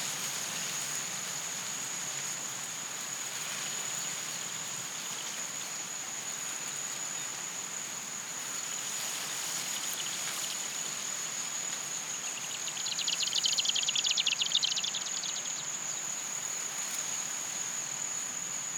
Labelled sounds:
Marsh Grassbird (Helopsaltes pryeri)